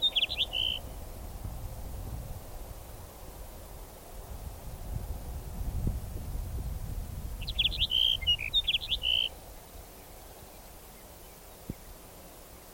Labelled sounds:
Sagebrush Sparrow (Artemisiospiza nevadensis)
- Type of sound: song
- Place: Wyoming (near Boulder), Sublette County, Wyoming, United States
- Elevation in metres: 2200
- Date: 2017-06-03 07:37
- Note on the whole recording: Recording Modified: No Habitat: Wyoming Sagebrush Behavior: Singing atop the sagebrush, defending territory. Plumage: Adult Sex: Male